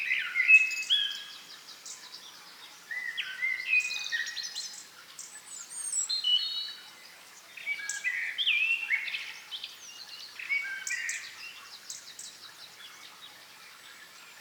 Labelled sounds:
Common Blackbird (Turdus merula)
- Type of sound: song